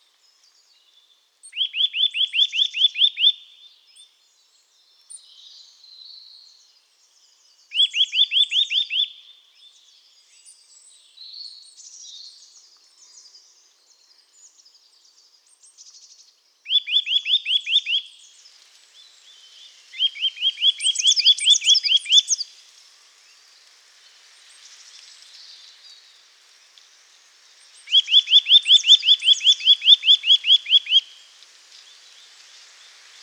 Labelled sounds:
Eurasian Nuthatch (Sitta europaea)
- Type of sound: song